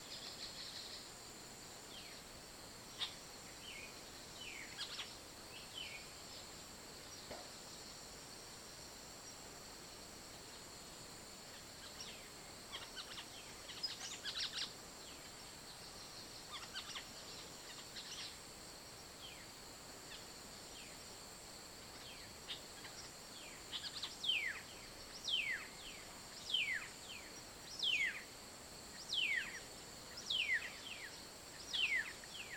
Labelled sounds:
Black-faced Monarch (Monarcha melanopsis)
- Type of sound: call
- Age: adult
- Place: 218 Old Boonjie Road, Topaz, Tablelands Regional, Queensland, Australia
- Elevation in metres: 800
- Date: 2020-11-17 18:00
- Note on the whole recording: 3 or 4 agitated birds interacting late afternoon, with scolds and the whistled call, also a strange very quiet purring short note heard 3 times which i have not noticed previously, almost like the wing noise of a Batis